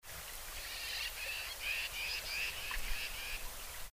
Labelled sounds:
Great Grey Shrike (Lanius excubitor)
- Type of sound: call, flight call
- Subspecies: excubitor
- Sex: male
- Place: Gmina Mogielnica, Grójec County, Masovian Voivodeship, Poland
- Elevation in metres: 120
- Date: 2014-02-23 11:00
- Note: Passing the food for female